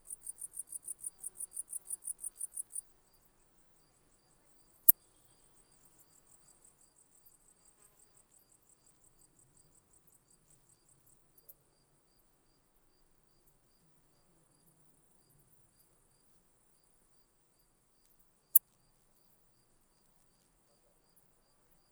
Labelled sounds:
Ornate Bright Bush-cricket (Poecilimon ornatus)
- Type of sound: calling song
- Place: (N. Kavalai) Mt. Pangaion, Akrovouni – Ski Centre, 28VI2008 loc1, Greece
- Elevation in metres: 1250
- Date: 2008-06-28 16:56